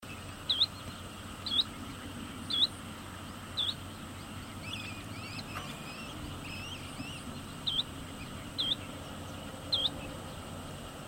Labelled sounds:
Long-toed Stint (Calidris subminuta)
- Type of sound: call
- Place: Kin, Okinawa, Japan
- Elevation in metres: 10
- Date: 2014-08-30 07:00